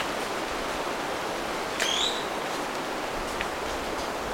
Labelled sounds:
Scale-crested Pygmy Tyrant (Lophotriccus pileatus)
- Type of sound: call
- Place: El Incienso, Peru
- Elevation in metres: 2100
- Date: 2016-10-07 12:00